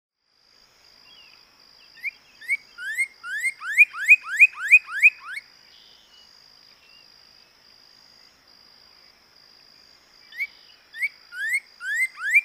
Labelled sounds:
Northern Cardinal (Cardinalis cardinalis)
- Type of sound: song
- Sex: male
- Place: Merritt Island NWR, Pumphouse Road, Brevard County, Florida, United States
- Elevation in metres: 0
- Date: 2018-05-12 06:20
- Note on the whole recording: male on wire